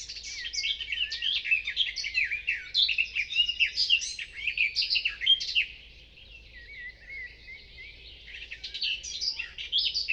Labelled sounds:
Garden Warbler (Sylvia borin)
- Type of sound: song